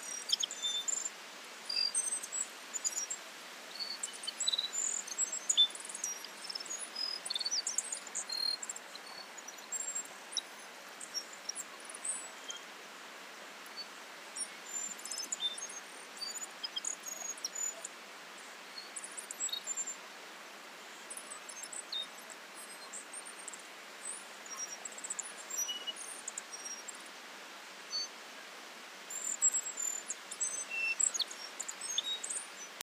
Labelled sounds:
Andean Solitaire (Myadestes ralloides)
- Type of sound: song, fast song
- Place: Rio Inambari below Sandia, Puno, Peru
- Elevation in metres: 1770
- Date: 2009-11-06 10:00